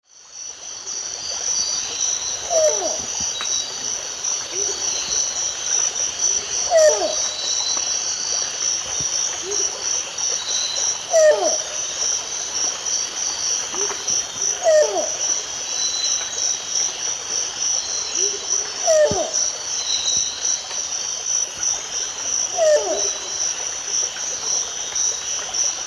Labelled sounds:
Zigzag Heron (Zebrilus undulatus)
- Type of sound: alarm call, song
- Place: Sucumbíos: 'Sacha Lodge', n bank Río Napo, Ecuador
- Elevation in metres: 230
- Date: 1996-01-29 5:50